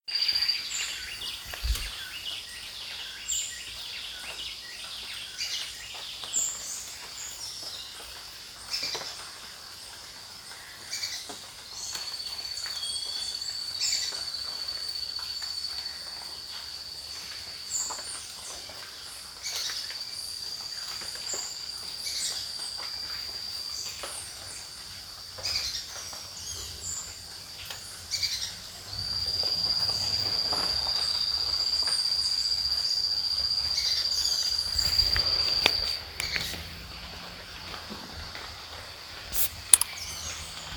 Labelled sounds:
White-throated Spadebill (Platyrinchus mystaceus)
- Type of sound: call
- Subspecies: albugularis
- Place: Buenaventura Reserve, El Oro, Ecuador
- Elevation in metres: 600
- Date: 2021-11-14 06:30